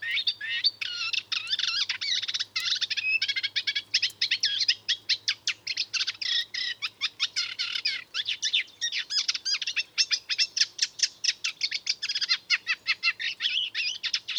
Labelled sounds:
Eurasian Reed Warbler (Acrocephalus scirpaceus)
- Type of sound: song